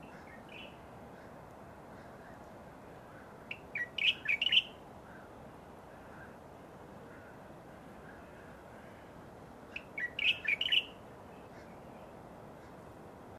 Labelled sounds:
Light-vented Bulbul (Pycnonotus sinensis)
- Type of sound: song